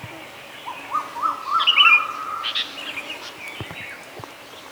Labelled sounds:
Sooty-headed Bulbul (Pycnonotus aurigaster)
- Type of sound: call
- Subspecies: klossi
- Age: adult
- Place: Khuang Pao, Chom Thong District, Chiang Mai, Thailand
- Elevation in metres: 300
- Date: 2024-02-27 16:00